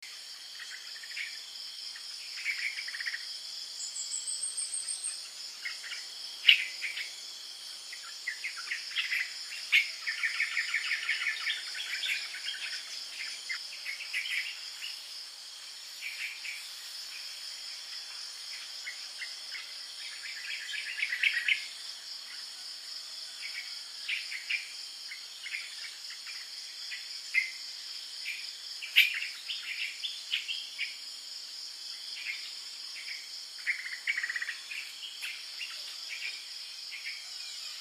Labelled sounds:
Yellow-vented Bulbul (Pycnonotus goiavier)
- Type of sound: call, song
- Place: Kuala Tahan, Guesthouse beside the mosque, Jerantut District, Pahang, Malaysia
- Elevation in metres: 80
- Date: 2005-02-21 07:12
- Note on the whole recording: when the morning group song of the Bulbuls has come to an end, they for a while call and sing single songs in the garden